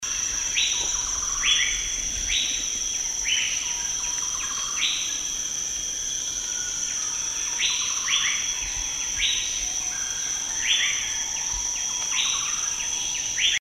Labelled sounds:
Green Broadbill (Calyptomena viridis)
- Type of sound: song
- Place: Taman Negara, Pahang, Malaysia
- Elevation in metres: 80
- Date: 1998-05-21